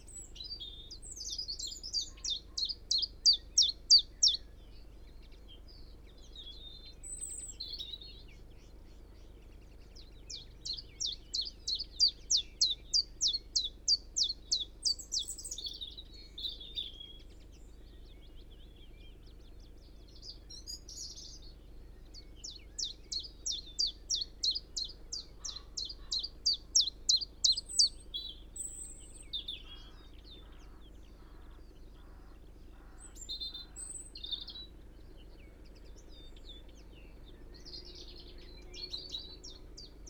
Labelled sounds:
Common Chiffchaff (Phylloscopus collybita)
- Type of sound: song
- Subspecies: collybita
- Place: Ryedale District (near West Lutton), North Yorkshire, England, United Kingdom
- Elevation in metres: 100
- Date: 2022-04-15 08:34